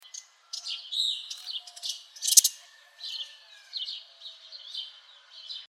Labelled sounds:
Broad-billed Hummingbird (Cynanthus latirostris)
- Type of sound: call
- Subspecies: magicus
- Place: Alamos, Sonora, Mexico
- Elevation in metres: 300
- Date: 2019-07-25 10:42
- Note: in flight near a feeder